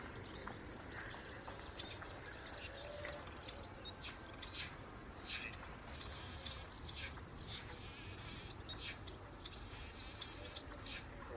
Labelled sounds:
Common Kingfisher (Alcedo atthis)
- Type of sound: call
- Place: Ludo--salinas e ribeira de São Lourenço (percurso norte), Portugal
- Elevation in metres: 0
- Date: 2022-08-26 09:38